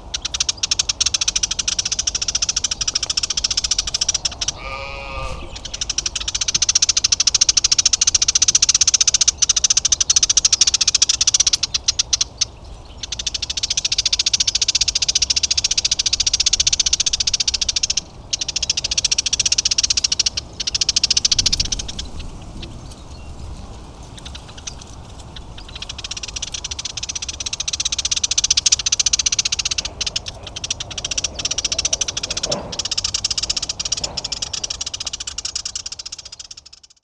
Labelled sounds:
Sardinian Warbler (Curruca melanocephala)
- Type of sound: call